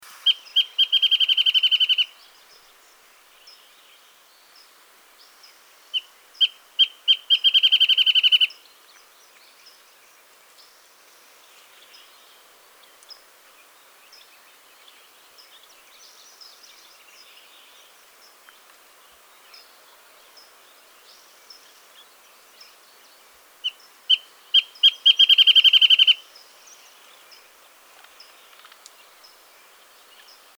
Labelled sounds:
Wrentit (Chamaea fasciata)
- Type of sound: song
- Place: Andrew Molera Park (near Big Sur), Monterey County, California, United States
- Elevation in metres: 30
- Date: 2015-05-18 06:10